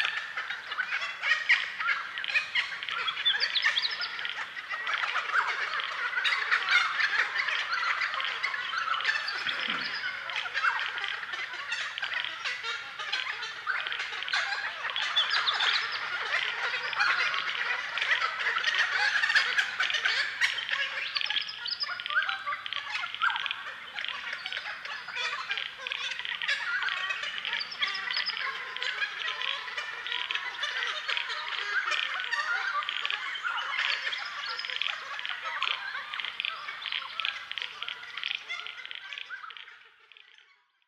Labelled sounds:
Noisy Friarbird (Philemon corniculatus)